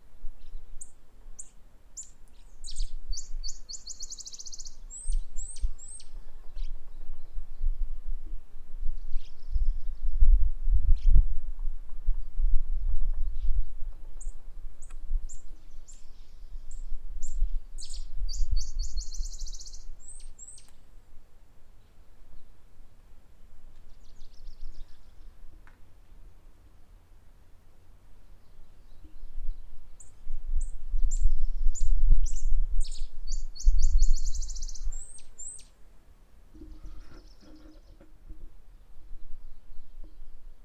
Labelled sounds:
Botteri's Sparrow (Peucaea botterii)
- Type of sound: song